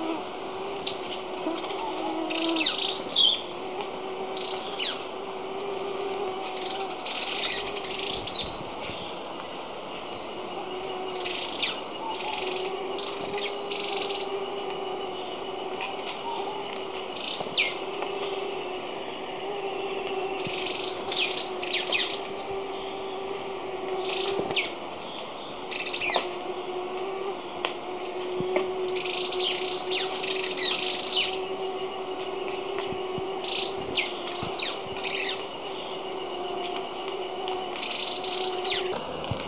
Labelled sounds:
White-ruffed Manakin (Corapipo altera)
- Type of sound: call